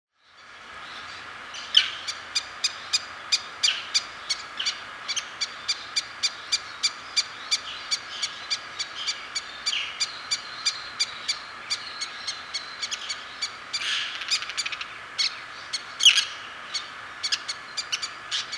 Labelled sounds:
Least Tern (Sternula antillarum)
- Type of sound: flight call
- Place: Marathon, Monroe, Florida, United States
- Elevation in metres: 0
- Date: 2014-05-25 07:54
- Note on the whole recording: Least Tern calls (repeated call prominent early in recording) while being chased by Roseate Tern with different Roseate Terns calling, half dozen Least Terns circling with several Roseate Terns Roseate Terns are making a variety of calls including the growling and most of the calls later in the recording